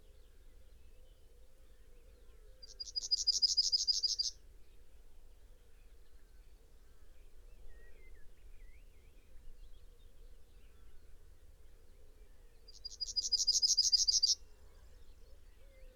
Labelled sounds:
Yellowhammer (Emberiza citrinella)
- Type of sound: song
- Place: Ryedale District (near Helperthorpe), North Yorkshire, England, United Kingdom
- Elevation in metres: 90
- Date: 2015-05-24 05:38